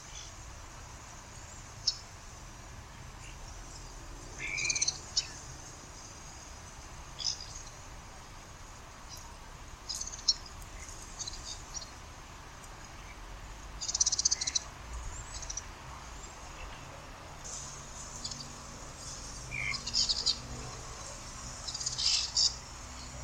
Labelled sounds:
Spotless Starling (Sturnus unicolor)
- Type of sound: evening song